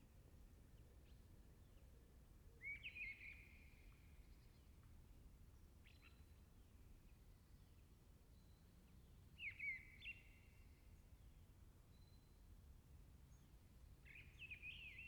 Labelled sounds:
Mistle Thrush (Turdus viscivorus)
- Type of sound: song